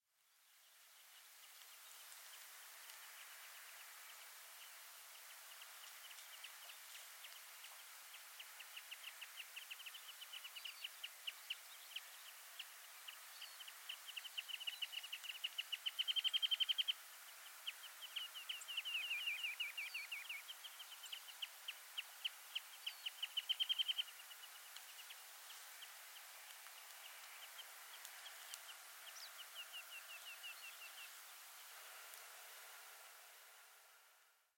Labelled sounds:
Reed Parrotbill (Calamornis heudei)
- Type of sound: song
- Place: Nanpu sea wall, Tangshan, Hebei, China
- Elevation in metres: 0
- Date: 2013-05-03 07:00